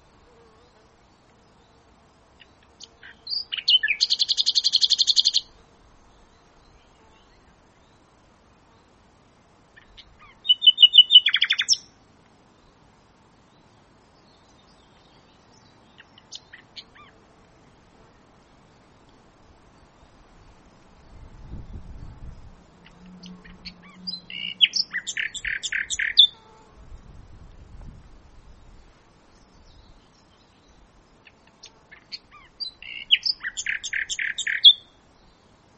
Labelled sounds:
Common Nightingale (Luscinia megarhynchos)
- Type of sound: song